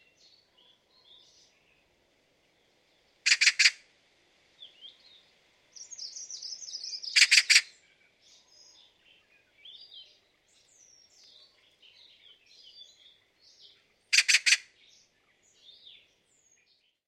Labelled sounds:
Oriental Magpie (Pica serica)
- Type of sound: call